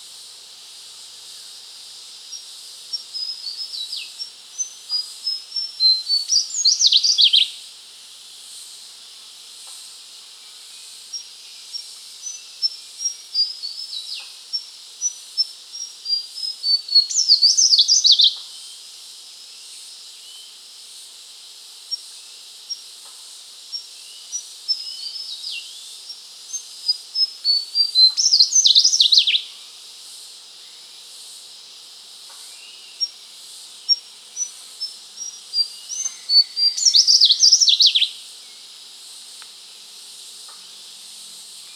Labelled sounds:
Slaty-bellied Tesia (Tesia olivea)
- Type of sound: song